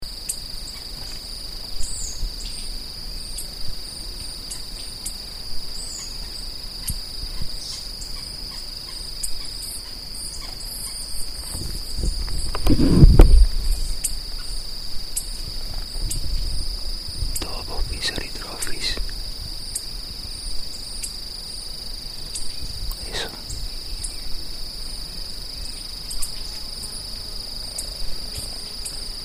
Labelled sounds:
Rusty-browed Warbling Finch (Microspingus erythrophrys)
- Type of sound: call, song
- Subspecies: erythrophrys
- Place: A 2 km al W de El Monolito, límite del PN Calilegua, Jujuy, Argentina
- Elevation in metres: 1800
- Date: 2013-01-29 12:00